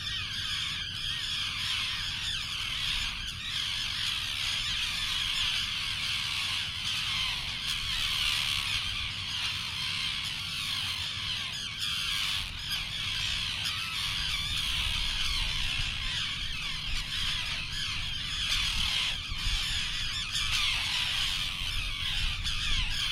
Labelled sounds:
White-cheeked Tern (Sterna repressa)